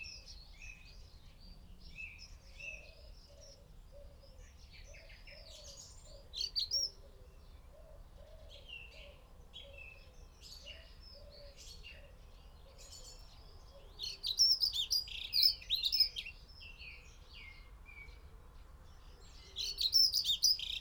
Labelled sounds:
Dunnock (Prunella modularis)